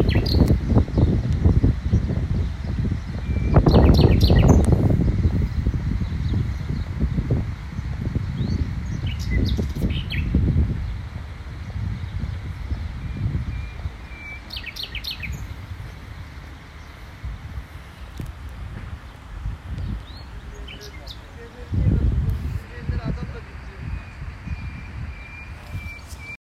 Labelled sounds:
Common Nightingale (Luscinia megarhynchos)
- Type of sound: song